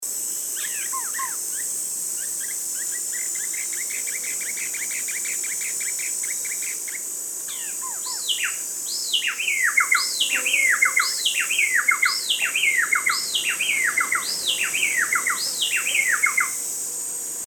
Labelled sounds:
Moustached Wren (Pheugopedius genibarbis)
- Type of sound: song
- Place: Estação Ecológica de Murici, Alagoas, Brazil
- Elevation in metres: 110
- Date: 2004-03-20 07:06
- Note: Near Estação Ecológica de Murici - forest edge